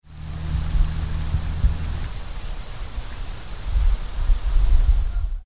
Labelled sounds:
Austral Negrito (Lessonia rufa)
- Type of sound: song
- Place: PN Lanin-Lago Paimun, Neuquen, Argentina
- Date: 2002-01-20